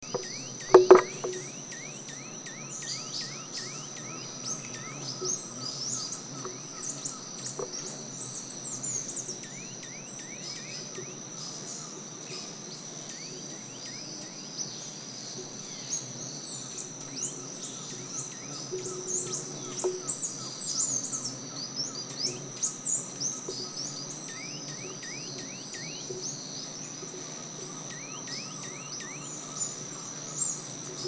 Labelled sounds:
Reddish Hermit (Phaethornis ruber)
- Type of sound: display
- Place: Porto Seguro, Bahia, Brazil
- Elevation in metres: 80
- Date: 2014-09-21 06:30
- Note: FCF01316 - Fonoteca Casa da Floresta